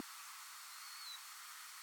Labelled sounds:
Little Grebe (Tachybaptus ruficollis)
- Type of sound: flight call
- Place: Maarn, Utrechtse Heuvelrug, Utrecht, Netherlands
- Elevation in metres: 10
- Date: 2017-07-02 00:30